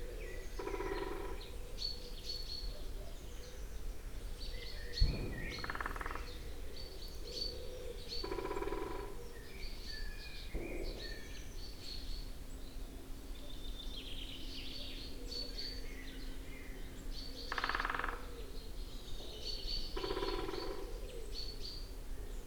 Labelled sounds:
Great Spotted Woodpecker (Dendrocopos major)
- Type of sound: drumming